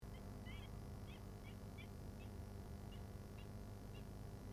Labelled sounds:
Black-winged Stilt (Himantopus himantopus)
- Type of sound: nocturnal flight call
- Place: Arrondissement de Lisieux (near Petiville), Calvados, Normandie, France
- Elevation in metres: 20
- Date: 2023-05-28 00:30